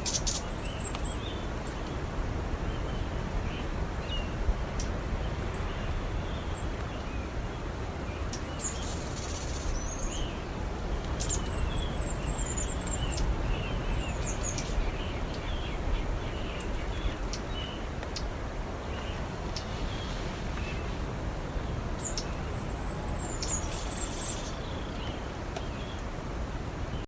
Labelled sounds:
Green-backed Firecrown (Sephanoides sephaniodes)
- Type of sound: song